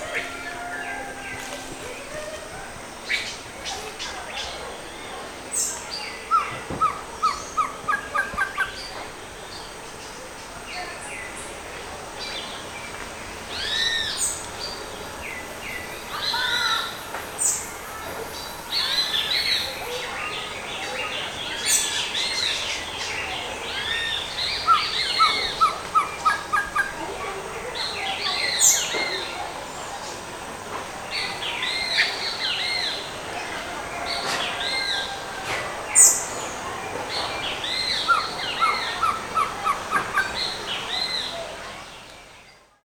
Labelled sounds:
Blackish-grey Antshrike (Thamnophilus nigrocinereus)